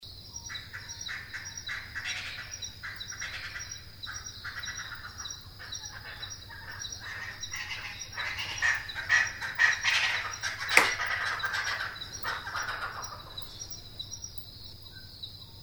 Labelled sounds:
Red-billed Spurfowl (Pternistis adspersus)
- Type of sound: call
- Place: Hwange, Matabeleland North Province, Zimbabwe
- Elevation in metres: 1000
- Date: 2016-12-19 03:30
- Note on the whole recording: A pre-dawn recording of several spurfowls calling around my tent at Somalisa Camp in Hwange National Park in Zimbabwe